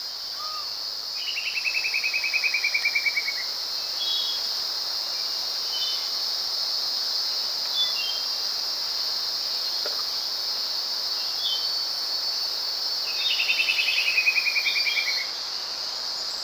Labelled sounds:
Black-banded Woodcreeper (Dendrocolaptes picumnus)
- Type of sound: song
- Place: Bremen-Cuchillas, Vereda Cruces, Filandia, Quindío, Colombia
- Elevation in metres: 1890
- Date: 2008-02-07 06:05